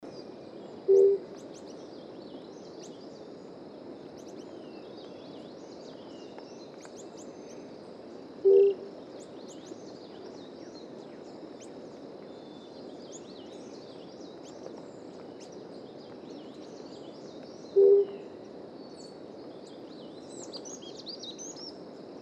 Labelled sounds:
Amethyst Brown Dove (Phapitreron amethystinus)
- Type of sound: song
- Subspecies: amethystinus
- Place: New Bataan, Compostela Valley, Davao Region, Philippines
- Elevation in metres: 1100
- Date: 2020-02-12 06:20